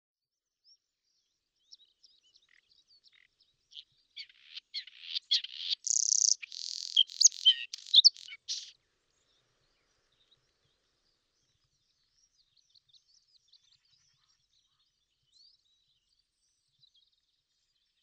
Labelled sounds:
Bluethroat (Luscinia svecica)
- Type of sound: song
- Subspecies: azuricollis
- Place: El Puerto, Somiedo, Asturies, Spain
- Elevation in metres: 1500
- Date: 2021-04-22 09:30